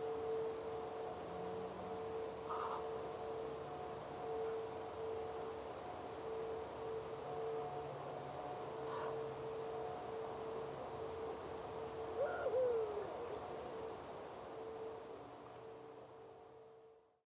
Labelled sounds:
Eurasian Eagle-Owl (Bubo bubo)
- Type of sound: song